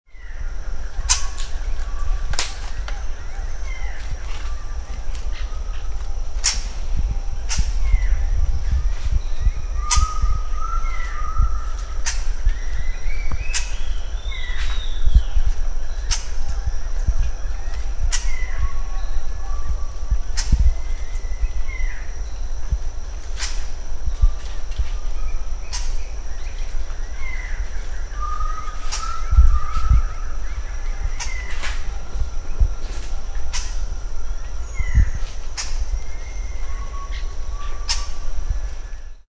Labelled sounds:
Peruvian Recurvebill (Syndactyla ucayalae)
- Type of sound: call
- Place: Pantiacolla Lodge, Manu, Madre de Dios, Peru
- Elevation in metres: 450
- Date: 2010-08-04 17:10